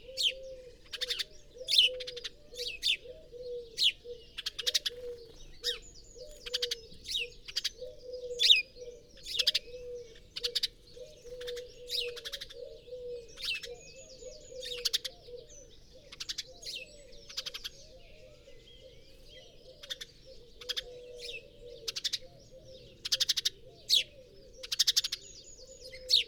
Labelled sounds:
House Sparrow (Passer domesticus)
- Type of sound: call